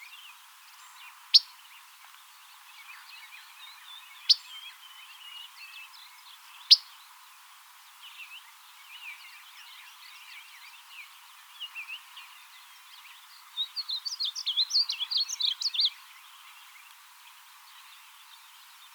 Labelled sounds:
Painted Bunting (Passerina ciris)